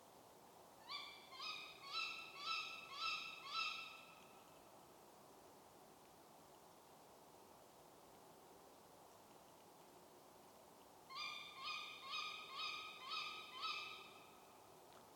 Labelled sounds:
Tawny Owl (Strix aluco)
- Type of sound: call
- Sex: female
- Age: adult
- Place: Gaaden, Mödling District, Lower Austria, Austria
- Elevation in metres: 460
- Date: 2022-05-03 02:30